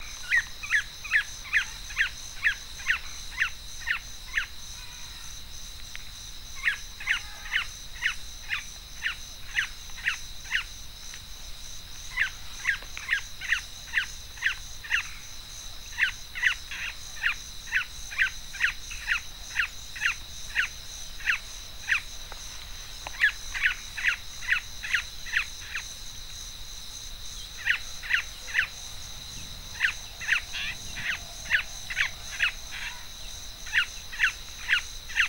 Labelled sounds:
Southern White-fringed Antwren (Formicivora grisea)
- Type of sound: song
- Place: Carajás, Salobo area, Pará, Brazil
- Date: 2005-01-21 17:00
- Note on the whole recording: ID certainty 100%. (Archiv. tape 357 side B track 5 seq. B)